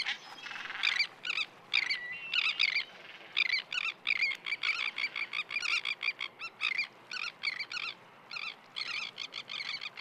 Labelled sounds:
Elegant Tern (Thalasseus elegans)